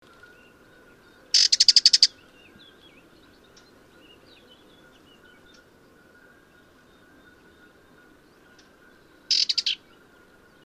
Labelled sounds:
Sardinian Warbler (Curruca melanocephala)
- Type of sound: call
- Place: Gesturi, Sardinia, Italy
- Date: 2007-04-08